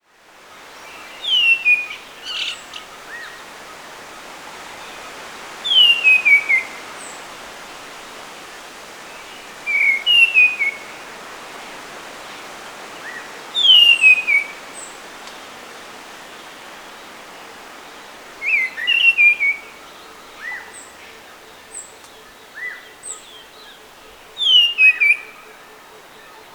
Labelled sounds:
Spotted Ground Thrush (Geokichla guttata)
- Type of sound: song
- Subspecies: guttata
- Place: Dhlinza Forest, Eshowe, (South) Uthungulu DC, KwaZulu-Natal, South Africa
- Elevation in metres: 550
- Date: 2017-11-29 06:00